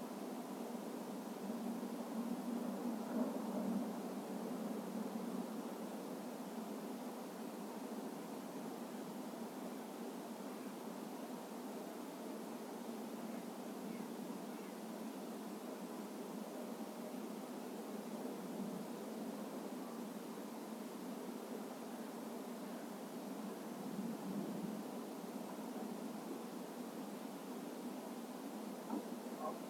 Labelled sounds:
Carrion Crow (Corvus corone)
- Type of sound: call